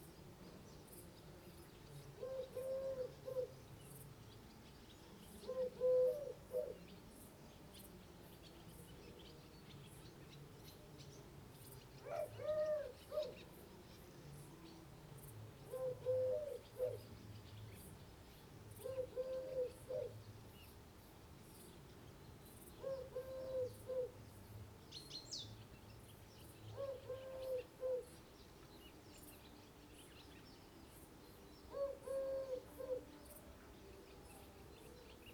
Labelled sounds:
Eurasian Collared Dove (Streptopelia decaocto)
- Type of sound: song